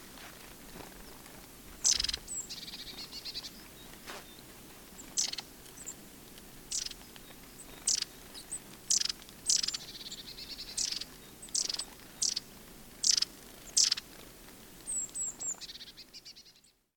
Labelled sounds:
Long-tailed Tit (Aegithalos caudatus)
- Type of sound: call